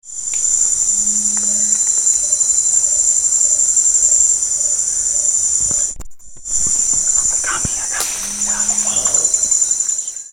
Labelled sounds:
Amazonian Umbrellabird (Cephalopterus ornatus)
- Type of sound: Song
- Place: Peru Ayzana, Upriver from Otorongo Lodge, Loreto, Peru
- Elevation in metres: 85
- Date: 2011-08-07 17:11